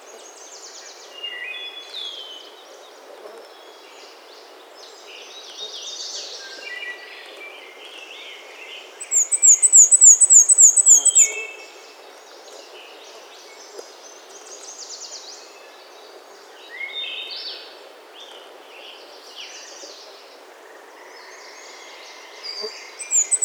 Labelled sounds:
Black-and-white Warbler (Mniotilta varia)
- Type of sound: song